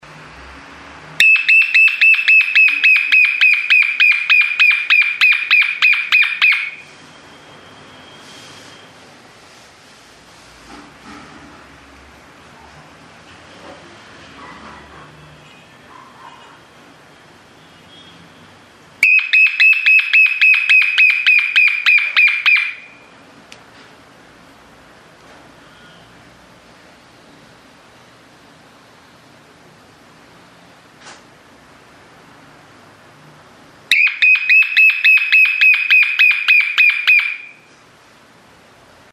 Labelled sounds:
Pacific Hornero (Furnarius cinnamomeus)
- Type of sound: song
- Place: Hoya de Loja - Área Urbana, Ecuador
- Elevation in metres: 2100
- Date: 2012-10-20 07:00
- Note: Individuo registrado en el campus de la Universidad Técnica Particular de Loja, norte de la ciudad